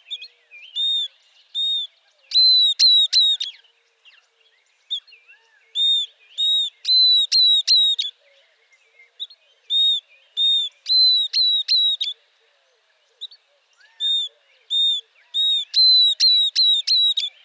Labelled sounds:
Northern Beardless Tyrannulet (Camptostoma imberbe)
- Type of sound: dawn song